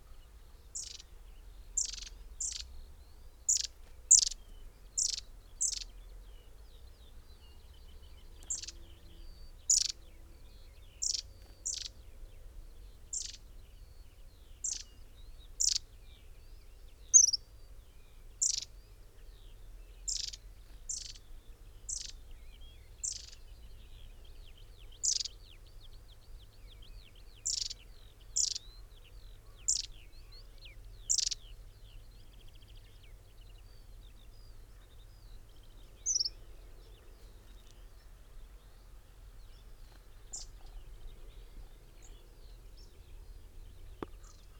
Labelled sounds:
Long-tailed Tit (Aegithalos caudatus)